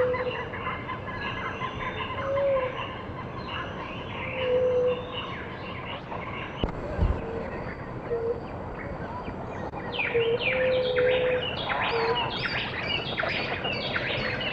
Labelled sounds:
Grey-fronted Dove (Leptotila rufaxilla)
- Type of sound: song